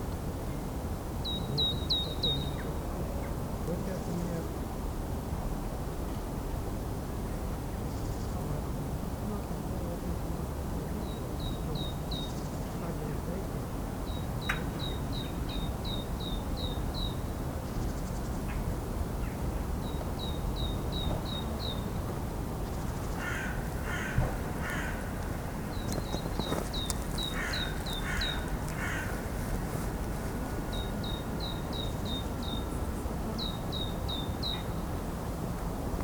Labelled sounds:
Great Tit (Parus major)